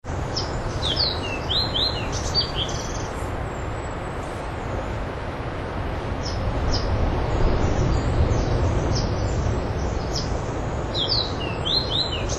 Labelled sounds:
Sooty Fox Sparrow (Passerella unalaschcensis)
- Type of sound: song
- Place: West beach, Calvert Island, BC, Canada
- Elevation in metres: 0
- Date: 2012-06-17 09:00